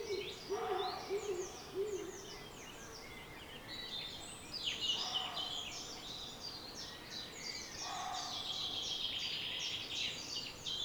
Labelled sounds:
Stock Dove (Columba oenas)
- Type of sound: song